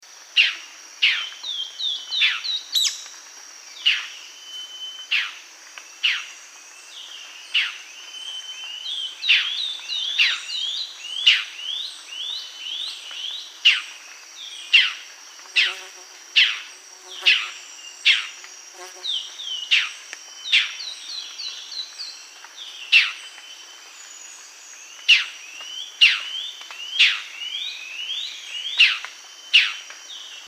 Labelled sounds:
Saturnine Antshrike (Thamnomanes saturninus)
- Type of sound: call
- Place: Cristalino Jungle Lodge, MT, Brazil
- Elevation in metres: 250
- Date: 2009-10-22 17:30